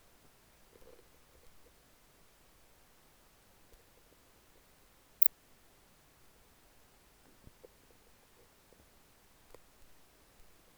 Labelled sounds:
Poecilimon martinae
- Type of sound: calling song